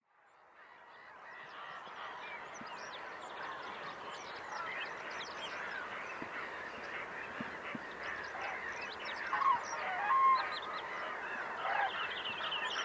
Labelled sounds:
Common Crane (Grus grus)
- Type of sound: call, flight call
- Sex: female, male
- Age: adult
- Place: Hjälstaviken, Sweden
- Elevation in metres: 0
- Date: 2021-05-02 12:30
- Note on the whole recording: Flock of calling Common Crane flying in at a kilometre range over freshwater wetland